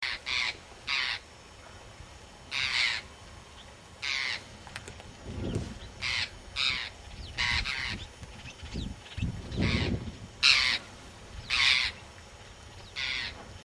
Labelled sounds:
Snowy-crowned Tern (Sterna trudeaui)
- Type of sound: alarm call
- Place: Ruta 12, cerca de la Laguna del Sauce, Maldonado, Uruguay
- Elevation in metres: 00
- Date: 2007-08-26 15:30